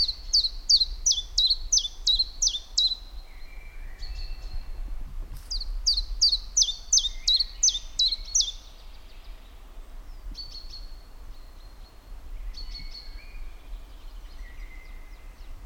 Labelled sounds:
Common Chiffchaff (Phylloscopus collybita)
- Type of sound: song